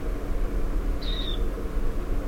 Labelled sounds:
Dunlin (Calidris alpina)
- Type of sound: nocturnal flight call
- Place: Guernsey, Vale, France
- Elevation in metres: 10
- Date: 2020-11-20 04:15
- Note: Recording site is at the coast on the island of Guernsey. It is an entry point for migrating birds